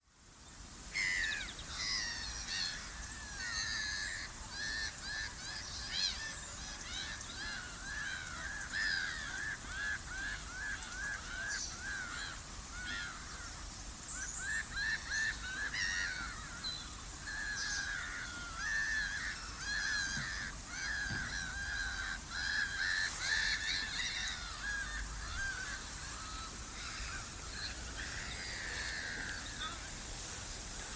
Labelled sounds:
Black-headed Gull (Chroicocephalus ridibundus)
- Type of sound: call
- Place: Parque de Lazer do Castelinho (near Vila Nova de Cerveira), Vila Nova de Cerveira, Viana do Castelo, Portugal
- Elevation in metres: 0
- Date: 2021-11-06 10:09